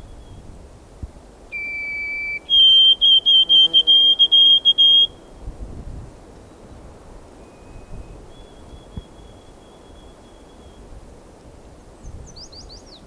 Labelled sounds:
White-throated Sparrow (Zonotrichia albicollis)
- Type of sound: song